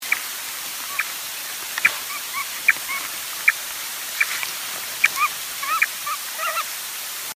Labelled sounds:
Silvery Grebe (Podiceps occipitalis)
- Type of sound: call
- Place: Laguna LA4, Meseta Buenos Aires, Santa Cruz, Argentina
- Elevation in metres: 1400
- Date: 2017-01-31 17:30
- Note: Typical calls from a bird roaming around within a Hooded Grebe nesting colony, occasionally trying to climb onto the nests of the Hoodeds, about 40ft from me. Amplified and high pass filter with Audacity